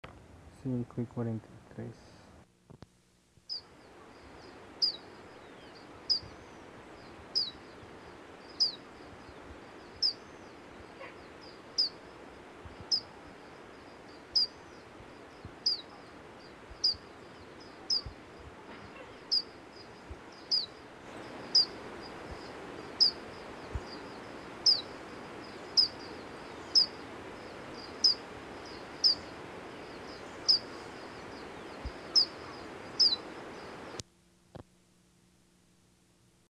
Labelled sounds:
Rufous-collared Sparrow (Zonotrichia capensis)
- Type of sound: call
- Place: Humedal Jaboque, ciudad de Bogota, Colombia
- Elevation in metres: 2500
- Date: 2007-07-28 08:12